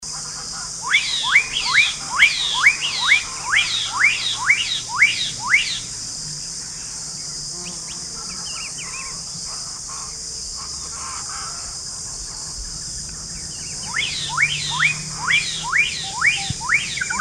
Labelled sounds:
Black-capped Donacobius (Donacobius atricapilla)
- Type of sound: song
- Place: Transpantaneira south of Pixaim, MT, Brazil
- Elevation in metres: 110
- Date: 2000-09-20 07:13